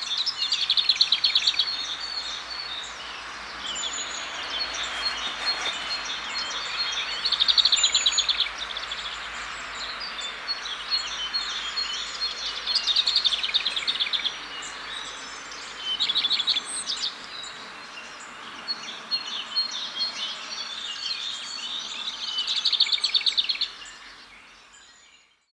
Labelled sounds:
Lesser Whitethroat (Curruca curruca)
- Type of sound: song